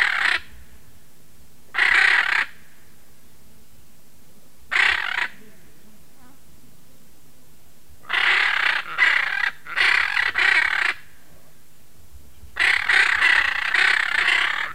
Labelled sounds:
Hyacinth Macaw (Anodorhynchus hyacinthinus)
- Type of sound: call